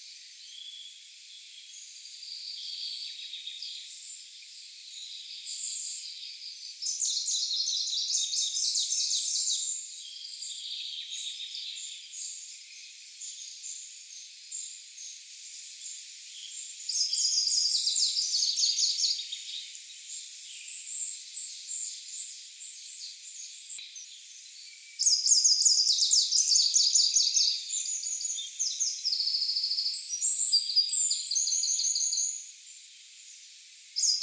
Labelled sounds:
Greenish Warbler (Phylloscopus trochiloides)
- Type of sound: song